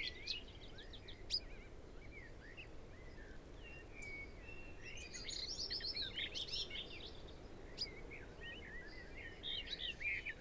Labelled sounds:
Garden Warbler (Sylvia borin)
- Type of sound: song